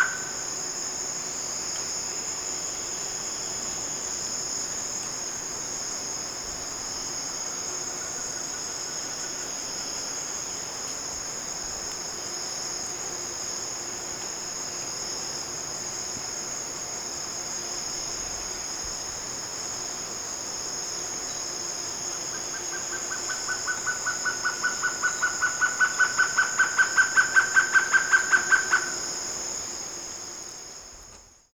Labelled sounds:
Guianan Trogon (Trogon violaceus)
- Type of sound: song